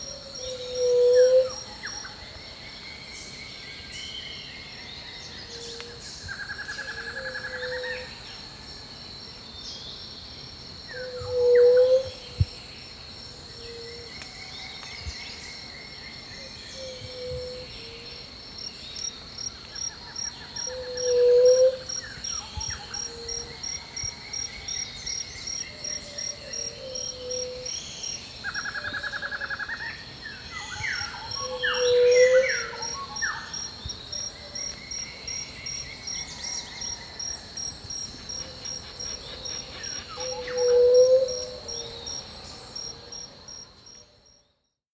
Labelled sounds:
White-tipped Dove (Leptotila verreauxi)
- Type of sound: song
- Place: Mana Dulce, Cundinamarca, Colombia
- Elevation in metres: 380
- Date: 2020-03-05 07:00